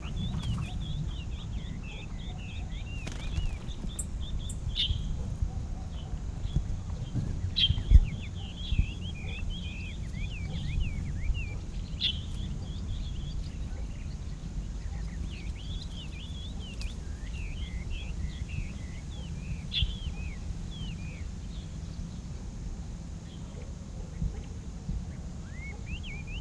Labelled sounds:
Taiwan Hwamei (Garrulax taewanus)
- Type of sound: alarm call
- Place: Longteng Bridge, Sanyi Township, Miaoli County, Taiwan
- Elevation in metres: 280
- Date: 2018-03-22 17:12
- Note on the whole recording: Tascam DR100 MKIII + Rode NTG3. About 5m away. This recording is made after XC406875. At 3s the flapping sound is made by Taiwan Bamboo Partridge